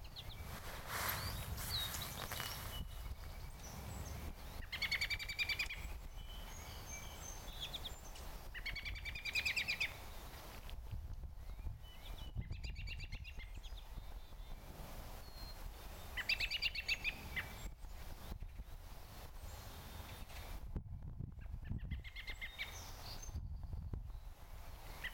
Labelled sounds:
American Robin (Turdus migratorius)
- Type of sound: call